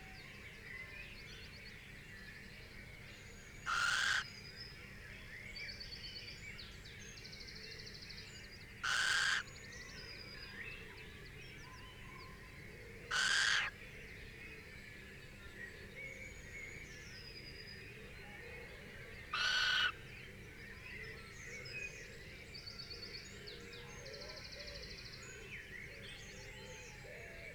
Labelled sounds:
Little Owl (Athene noctua)
- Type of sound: call